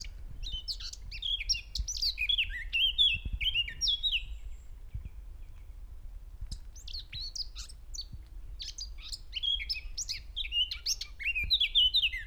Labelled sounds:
Eurasian Blackcap (Sylvia atricapilla)
- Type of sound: song
- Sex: male
- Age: adult
- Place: Arrondissement de Saint-Girons (near Moulis), Ariège, Occitanie, France
- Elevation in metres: 550
- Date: 2021-03-12 09:30
- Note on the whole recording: Recorded with a Sennheiser ME66 connected to a ZOOM H4n. Singing in a bush